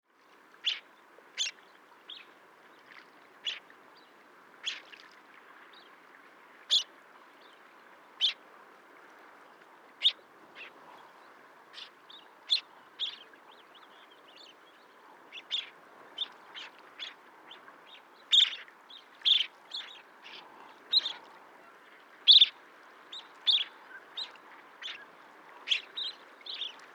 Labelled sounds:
Aleutian Tern (Onychoprion aleuticus)
- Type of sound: call
- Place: Nome, Nome Census Area, Alaska, United States
- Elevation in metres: 0
- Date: 2017-06-05 13:00